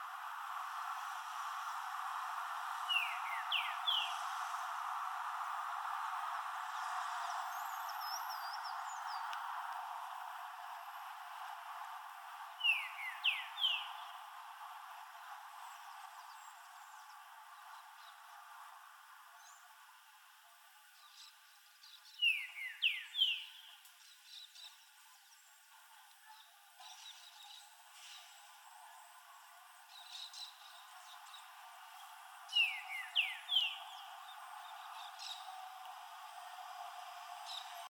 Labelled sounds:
Green-winged Saltator (Saltator similis)
- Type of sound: song